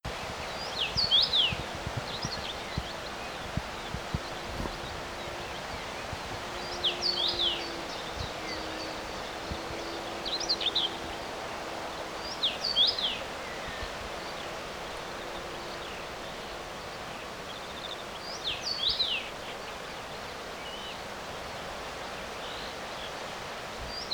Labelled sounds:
Common Rosefinch (Carpodacus erythrinus)
- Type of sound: song
- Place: Gedser, Gedser bird observatory and ringing station (GFU), Denmark
- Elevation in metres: 4
- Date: 2010-06-03 09:37